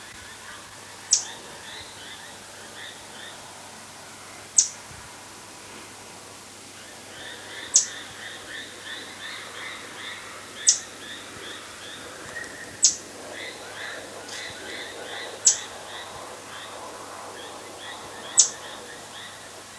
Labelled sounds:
Pygmy Cupwing (Pnoepyga pusilla)
- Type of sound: call
- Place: Godavari Forest (near Godawari), Lalitpur, Bagmati Province, Nepal
- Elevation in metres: 1700
- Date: 1986-12-26 13:00